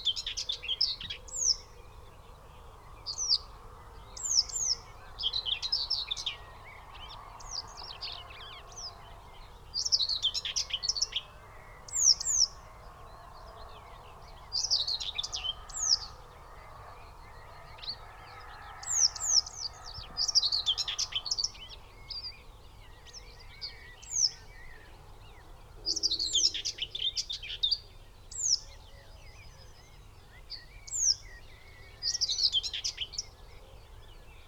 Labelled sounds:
Western Yellow Wagtail (Motacilla flava)